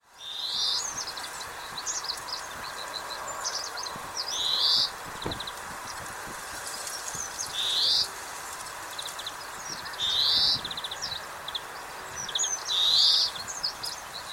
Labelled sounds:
European Greenfinch (Chloris chloris)
- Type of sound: call
- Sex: male
- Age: adult
- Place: Veiga da Areosa (near Viana do Castelo), Viana do Castelo, Portugal
- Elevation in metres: 10
- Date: 2023-02-20 08:34